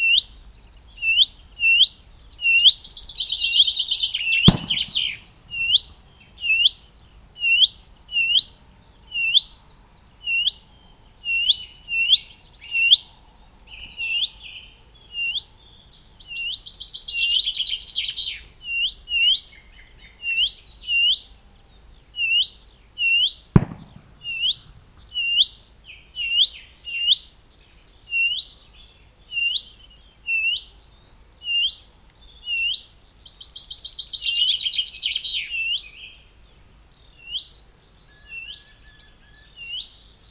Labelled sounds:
Willow Warbler (Phylloscopus trochilus)